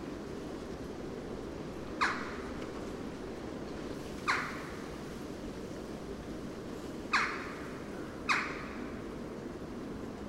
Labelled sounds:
Western Jackdaw (Coloeus monedula)
- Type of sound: call